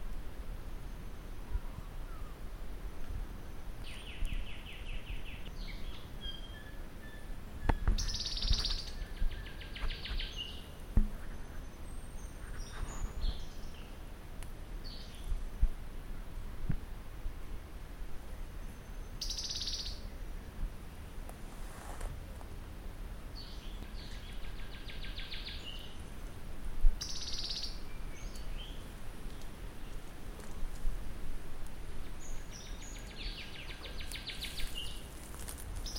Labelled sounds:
Buff-banded Thicketbird (Cincloramphus bivittatus)
- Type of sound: call